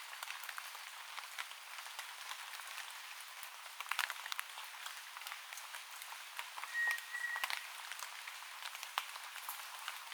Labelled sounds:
Rufous-breasted Antthrush (Formicarius rufipectus)
- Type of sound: song